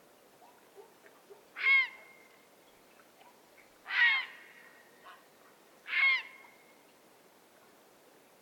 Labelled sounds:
Grey Heron (Ardea cinerea)
- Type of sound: flight call
- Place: Gmina Milicz (near Ruda Milicka), milicki, Województwo dolnośląskie, Poland
- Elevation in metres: 110
- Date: 2019-09-15 02:00